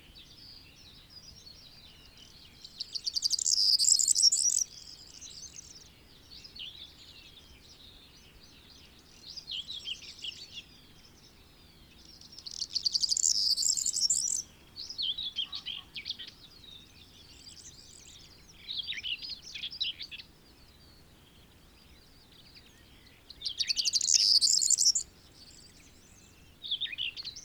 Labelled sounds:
Corn Bunting (Emberiza calandra)
- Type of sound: song, wing-beats
- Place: Marshfield, South Gloucestershire, England, United Kingdom
- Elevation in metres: 180
- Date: 2020-05-09 08:33
- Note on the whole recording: A Corn Bunting singing from a small area of scrub in arable farmland. There is also quite a loud Whitethoat singing, but its verses usually avoid overlapping with the Corn Bunting. Recorded with an Olympus LS-12 and Sennheiser ME66 handheld on a glorious warm morning. Edited below 2000 Hz to remove some handling, wind and vehicle noise